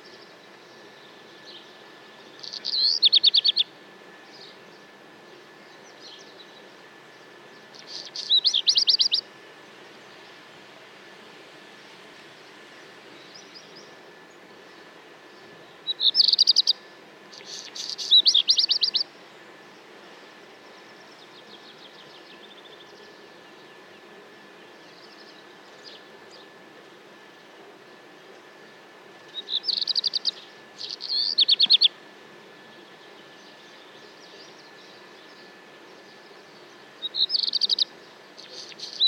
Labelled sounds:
Common Redstart (Phoenicurus phoenicurus)
- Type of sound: song